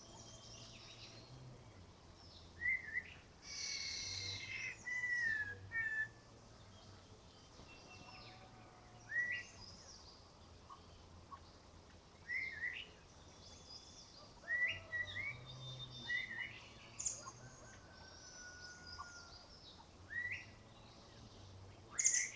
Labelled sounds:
Grey-sided Laughingthrush (Pterorhinus caerulatus)